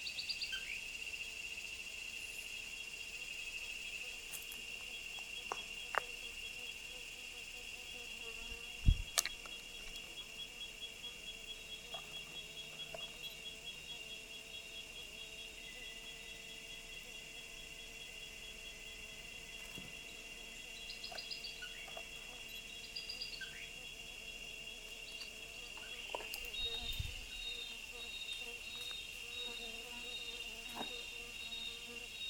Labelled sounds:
Blue-crowned Manakin (Lepidothrix coronata)
- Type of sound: song